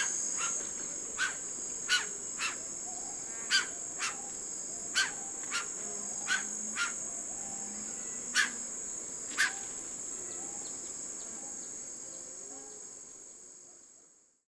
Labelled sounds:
White-streaked Friarbird (Melitograis gilolensis)
- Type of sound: call